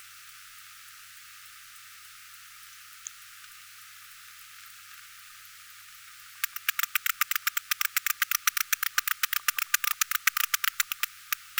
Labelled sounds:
Hvar Saw Bush-cricket (Barbitistes kaltenbachi)
- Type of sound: ? calling song
- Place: Dalmatien, Island of Hvar, Bogomolje (Likova Glava) (16° 59' E, 43° 9' N), coll. M. & K.-G. Heller, location:, Croatia
- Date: 2006-05-31